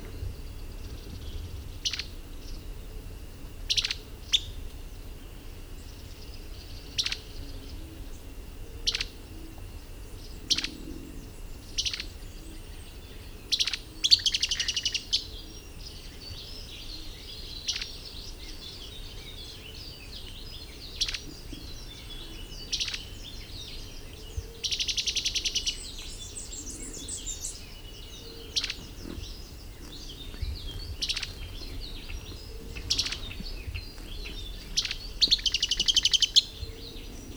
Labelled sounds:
White-throated Tyrannulet (Mecocerculus leucophrys)